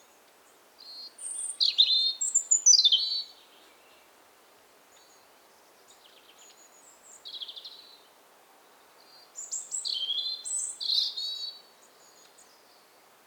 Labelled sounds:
European Robin (Erithacus rubecula)
- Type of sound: song